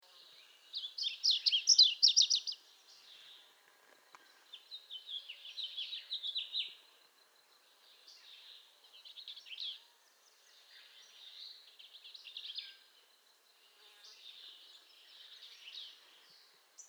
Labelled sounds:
Varied Bunting (Passerina versicolor)
- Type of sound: song
- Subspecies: dickeyae
- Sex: male
- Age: adult
- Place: Leslie Canyon National Wildlife Refuge, Cochise County, Arizona, United States
- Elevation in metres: 1400
- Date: 2022-06-12 07:31
- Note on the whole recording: adult male singing while foraging in a little-leaf sumac